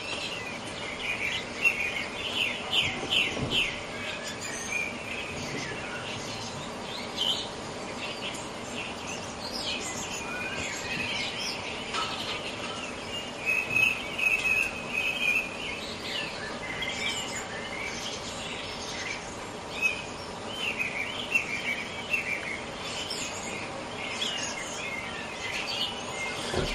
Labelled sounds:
Song Thrush (Turdus philomelos)
- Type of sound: song